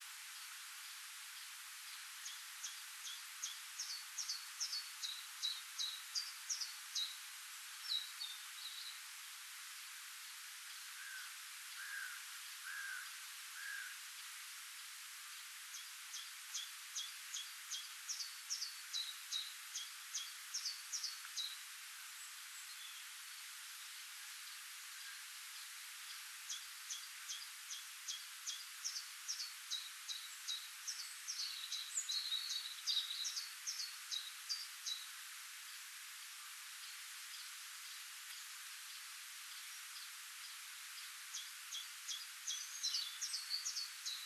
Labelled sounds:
Common Chiffchaff (Phylloscopus collybita)
- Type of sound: song
- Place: East of awo-Senioren Haunstetten - near Augsburg, Germany
- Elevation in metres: 500
- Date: 2015-06-14 10:00